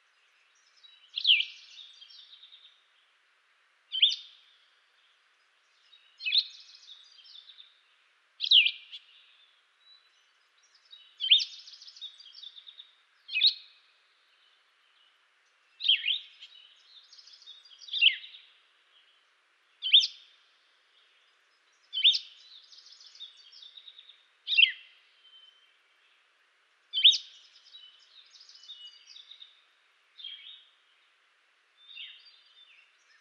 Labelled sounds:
Plumbeous Vireo (Vireo plumbeus)
- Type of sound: song